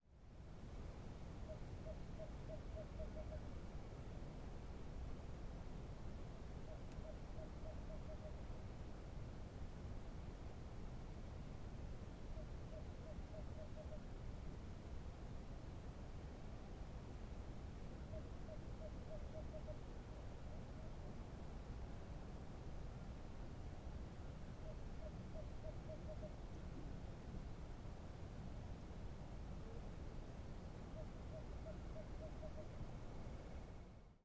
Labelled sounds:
Western Screech Owl (Megascops kennicottii)
- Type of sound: song
- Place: Texas (near Fort Davis), Jeff Davis County, Texas, United States
- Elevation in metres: 2200
- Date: 2017-04-15 18:00
- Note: Recorded in the evening in the Davis Mountains in West Texas. April 2017. Please help me identify the bird! Thanks, Tom